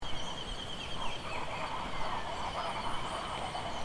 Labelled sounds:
Black-winged Saltator (Saltator atripennis)
- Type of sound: song
- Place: Heliconia, Antioquia, Colombia
- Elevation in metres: 1900
- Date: 2017-06-28 07:30
- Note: Heard in forest interior probably from canopy, fairly common in the place. Recording distance was 20 meters or more